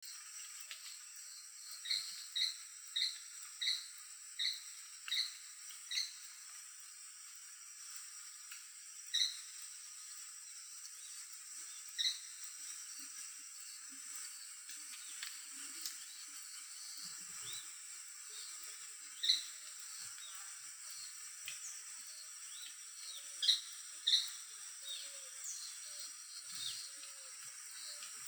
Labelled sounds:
Blackish Rail (Pardirallus nigricans)
- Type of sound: call
- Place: Campinas, Campinas, State of São Paulo, Brazil
- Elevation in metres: 600
- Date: 2022-12-14 17:30